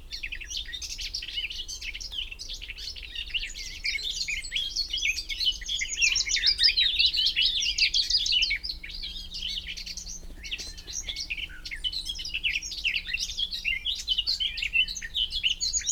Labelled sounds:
Garden Warbler (Sylvia borin)
- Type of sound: song